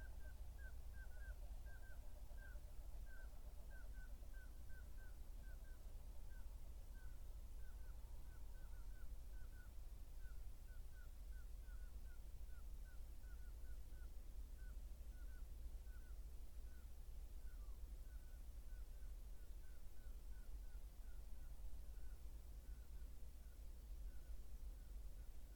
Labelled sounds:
Common Scoter (Melanitta nigra)